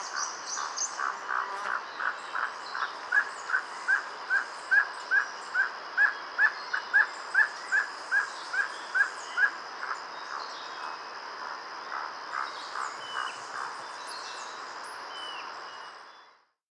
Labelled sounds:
Blue-throated Toucanet (Aulacorhynchus caeruleogularis)
- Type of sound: song